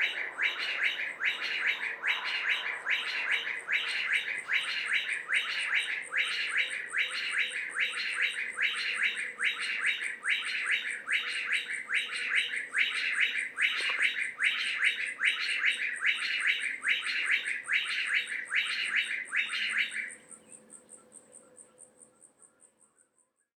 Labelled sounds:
Stone Partridge (Ptilopachus petrosus)
- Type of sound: song